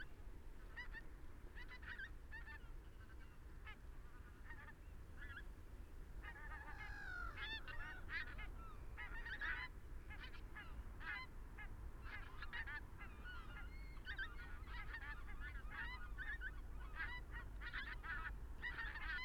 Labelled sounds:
Pink-footed Goose (Anser brachyrhynchus)
- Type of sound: call, flight call
- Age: adult
- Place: Budle Bay, Northumberland, England, United Kingdom
- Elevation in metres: 0
- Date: 2019-11-06 15:45
- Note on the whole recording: Pink-footed geese call ... not filtered ... parabolic ... background noise ... birds coming in to roost